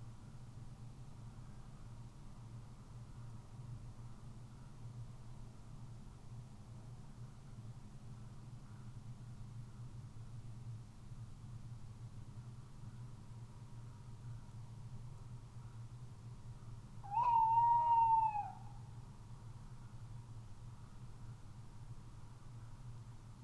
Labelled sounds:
Tawny Owl (Strix aluco)
- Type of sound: call